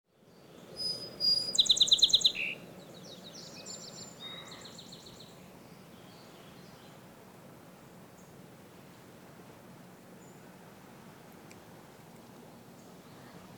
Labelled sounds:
Song Sparrow (Melospiza melodia)
- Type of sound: song
- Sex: male
- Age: adult
- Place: Galiano Island (near Mayne Island), Capital, British Columbia, Canada
- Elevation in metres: 10
- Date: 1990-04-26 14:30
- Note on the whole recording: two Sennheiser mics with Marantz tape recorder